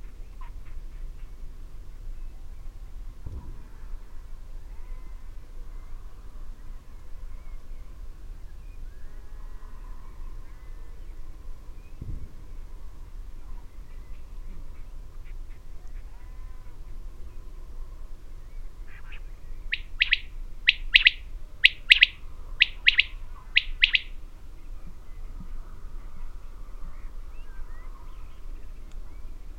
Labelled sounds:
Common Quail (Coturnix coturnix)
- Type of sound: call